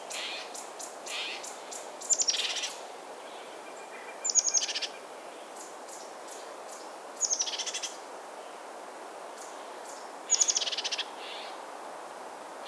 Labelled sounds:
Juniper Titmouse (Baeolophus ridgwayi)
- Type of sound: call